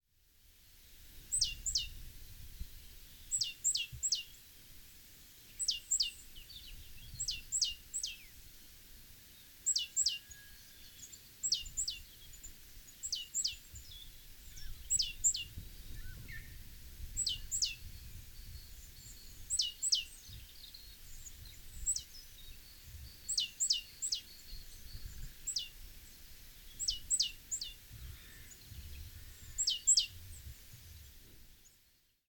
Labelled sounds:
Great Tit (Parus major)
- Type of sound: call
- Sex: male
- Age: adult
- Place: Arrondissement d'Orléans (near Bou), Loiret, Centre-Val de Loire, France
- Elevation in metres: 100
- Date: 2024-02-20 13:00